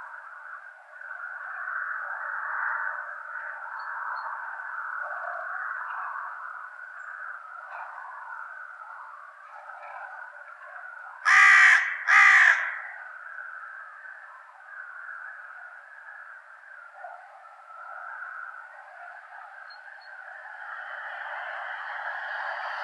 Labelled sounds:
Carrion Crow (Corvus corone)
- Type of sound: call